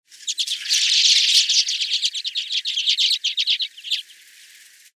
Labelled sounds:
Common Redpoll (Acanthis flammea)
- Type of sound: alarm call, call, flight call
- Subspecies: flammea
- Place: Rivnens'ka oblast, Ukraine
- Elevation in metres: 180
- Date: 2018-12-27 11:00
- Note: About 45 birds and 1/3 Acanthis hornemanni - staying for at list 2 days